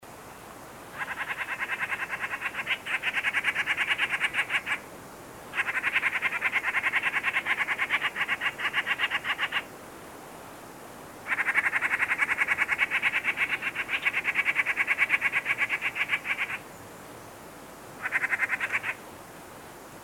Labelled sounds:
Yellow-billed Cacique (Amblycercus holosericeus)
- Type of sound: alarm call
- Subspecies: australis
- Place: Zamora-Chinchipe: camp on Ventanilla-Christopher Parson trail, Reserva Tapichalaca, Ecuador
- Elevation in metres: 2450
- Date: 2005-09-04 06:45